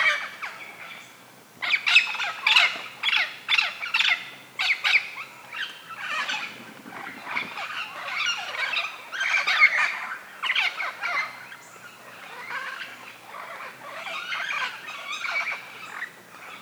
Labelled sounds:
Scaly-naped Amazon (Amazona mercenarius)
- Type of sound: call